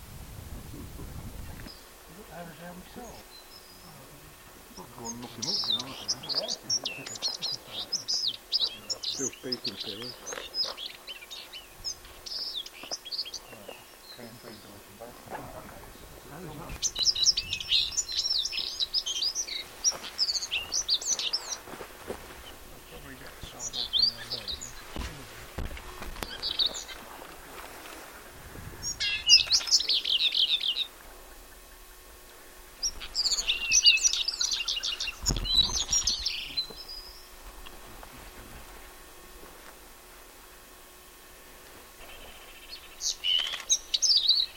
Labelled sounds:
Przevalski's Redstart (Phoenicurus alaschanicus)
- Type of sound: song